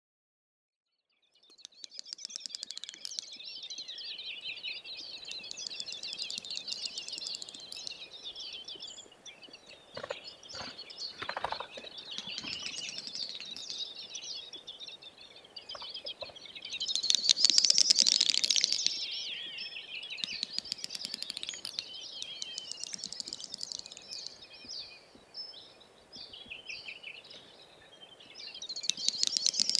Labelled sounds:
Great Snipe (Gallinago media)
- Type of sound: lekking display male
- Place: Rindal, Møre og Romsdal, Norway
- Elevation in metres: 420
- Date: 2016-06-01 02:20